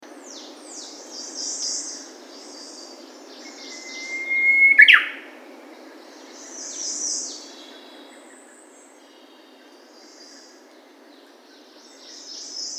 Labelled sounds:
Japanese Bush Warbler (Horornis diphone)
- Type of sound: song
- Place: Miyake-jima, lakeside (2), Japan
- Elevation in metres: 60
- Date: 2013-06-18 11:14